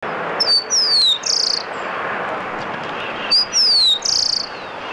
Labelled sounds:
Rufous-collared Sparrow (Zonotrichia capensis)
- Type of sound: song
- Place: Cusco city, Peru
- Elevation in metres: 3300
- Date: 2007-10-28 09:00
- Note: Thrill with 10+ notes